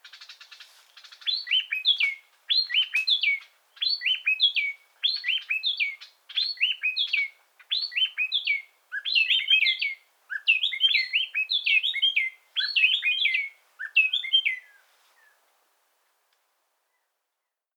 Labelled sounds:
Bar-winged Wood Wren (Henicorhina leucoptera)
- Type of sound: duet
- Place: Zurmi (near Miazi), Nangaritza, Zamora Chinchipe, Ecuador
- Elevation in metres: 1200
- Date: 2022-02-18 09:30